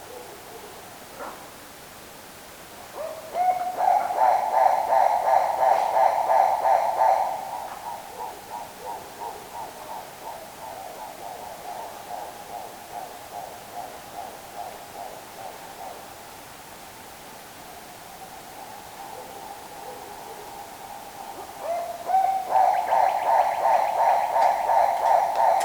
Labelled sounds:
Livingstone's Turaco (Tauraco livingstonii)
- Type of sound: song